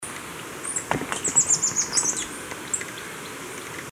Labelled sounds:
Neblina Metaltail (Metallura odomae)
- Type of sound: flight call
- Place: Loja: above Jimbura, Ecuador
- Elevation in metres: 3000
- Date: 1992-11-11 13:40